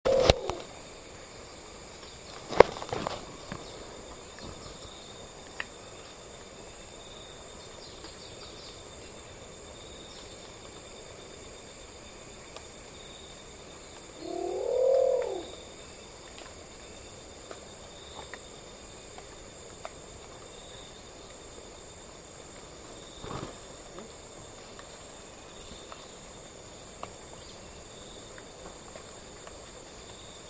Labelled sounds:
Pacific Imperial Pigeon (Ducula pacifica)
- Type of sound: call
- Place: Loru, Espiritu Santo, Vanuatu
- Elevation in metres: 30
- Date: 2010-03-11